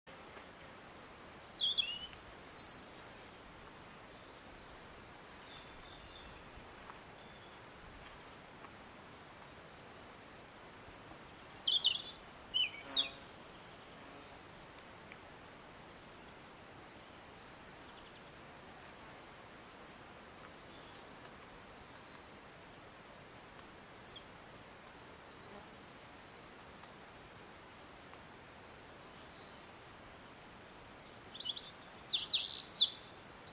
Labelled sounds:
European Robin (Erithacus rubecula)
- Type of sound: song
- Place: castaño del robledo, huelva, andalucía, Spain
- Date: 2015-05-19